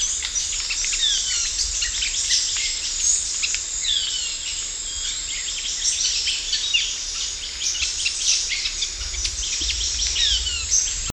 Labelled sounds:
Long-winged Antwren (Myrmotherula longipennis)
- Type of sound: call